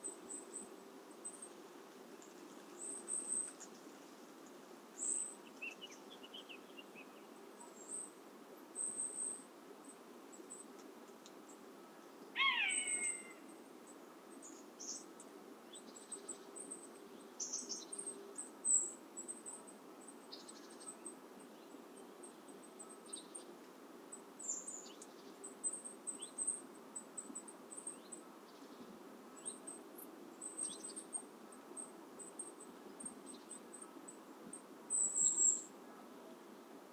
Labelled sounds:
Common Buzzard (Buteo buteo)
- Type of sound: call